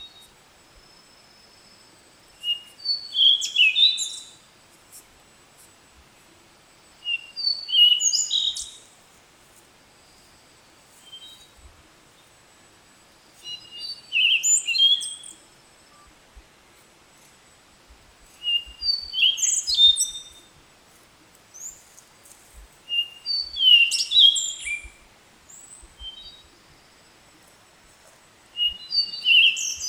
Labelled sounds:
Rufous-brown Solitaire (Cichlopsis leucogenys)
- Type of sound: song